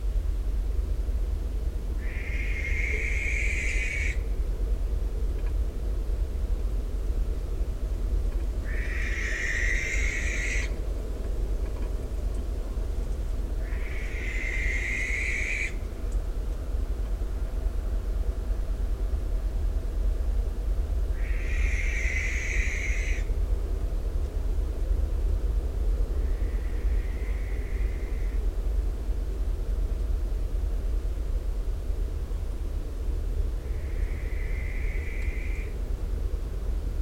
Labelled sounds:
Western Barn Owl (Tyto alba)
- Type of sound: call